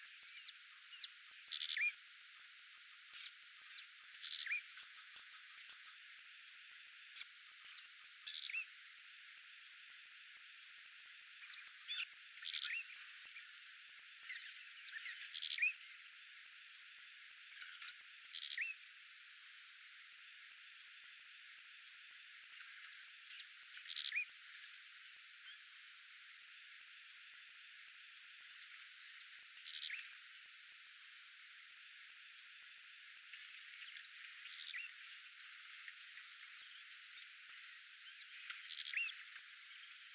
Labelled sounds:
Rattling Cisticola (Cisticola chiniana)
- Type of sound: song
- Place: Babati, Manyara Region, Tanzania
- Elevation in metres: 1100
- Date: 2018-06-14 10:30